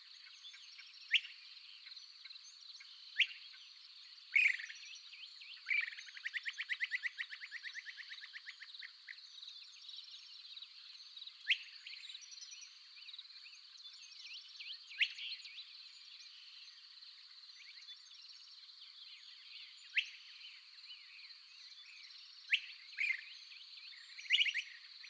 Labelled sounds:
Brown-crested Flycatcher (Myiarchus tyrannulus)
- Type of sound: call